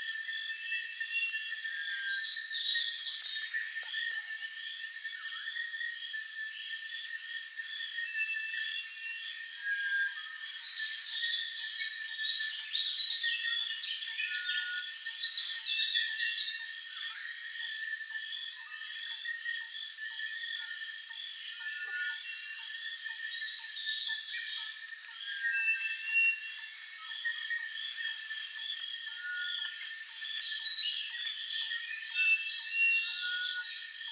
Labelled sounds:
Green Crombec (Sylvietta virens)
- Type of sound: song